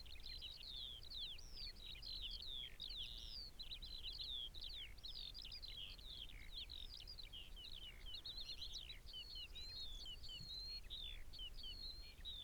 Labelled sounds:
Eurasian Skylark (Alauda arvensis)
- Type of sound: song